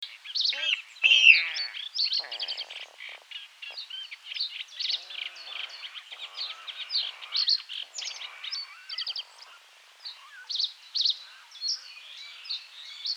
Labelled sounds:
Water Rail (Rallus aquaticus)
- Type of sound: call, song
- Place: Zellsee (near Paterzell), Weilheim-Schongau (near Wessobrunn), Oberbayern, Bayern, Germany
- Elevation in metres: 600
- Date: 2019-05-04 08:09
- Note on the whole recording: very interesting calls (Schweineruf) and waterf lapping, intervlls shorted. Song in the background. (at 0:31). Cut of a long time recording